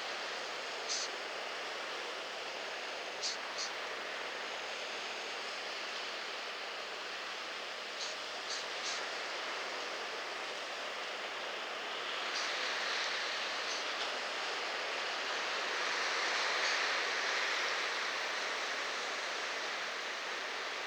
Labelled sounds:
Eurasian Reed Warbler (Acrocephalus scirpaceus)